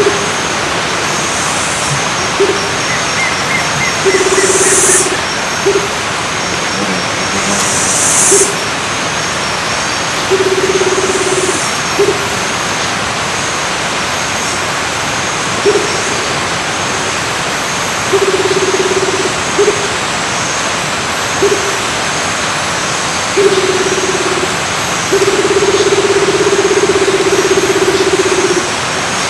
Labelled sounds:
Rufous Motmot (Baryphthengus martii)